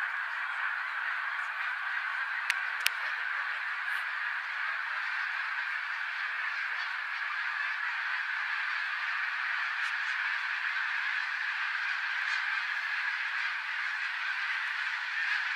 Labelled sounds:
Snow Goose (Anser caerulescens)